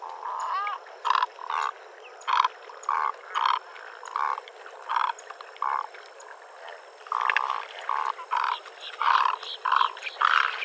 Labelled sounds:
Great Egret (Ardea alba)
- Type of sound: call